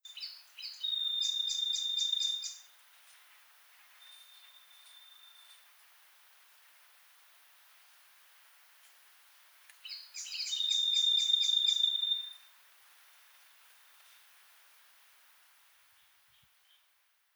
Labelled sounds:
Chestnut-throated Apalis (Apalis porphyrolaema)
- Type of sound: song
- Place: Gatamaiyu Forest Reserve, Kiambu County, Kenya
- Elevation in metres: 2300
- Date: 2018-09-09 09:00